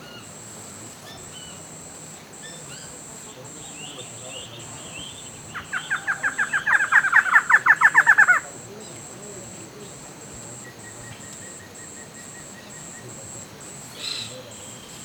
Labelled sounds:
Bar-crested Antshrike (Thamnophilus multistriatus)
- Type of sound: song